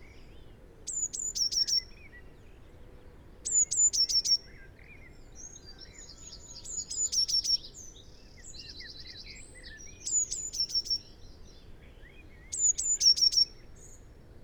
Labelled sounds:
Eurasian Blue Tit (Cyanistes caeruleus)
- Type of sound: song